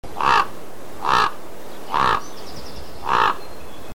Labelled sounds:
Northern Raven (Corvus corax)
- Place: Parque Nacional Basaseachi, Chihuahua, Mexico
- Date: 2006-07-20